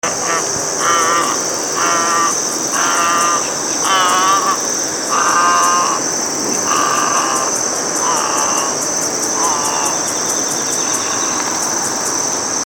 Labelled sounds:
Great Egret (Ardea alba)
- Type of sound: flight call
- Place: Campo Mourao, Paraná., Brazil
- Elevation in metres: 600
- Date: 2013-04-07 10:00